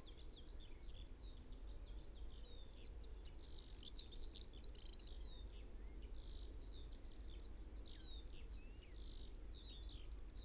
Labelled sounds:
Corn Bunting (Emberiza calandra)
- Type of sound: song